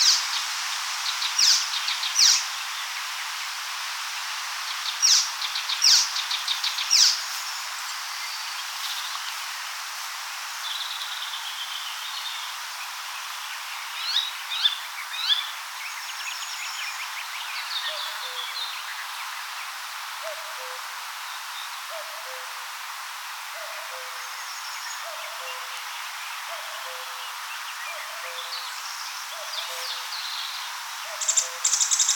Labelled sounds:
Icterine Warbler (Hippolais icterina)
- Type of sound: song